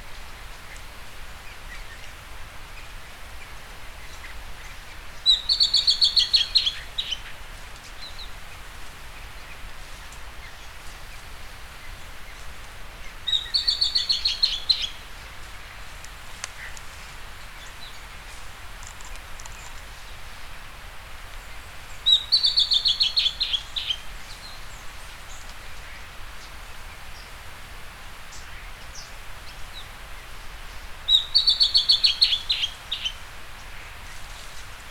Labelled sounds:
Bertoni's Antbird (Drymophila rubricollis)
- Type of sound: song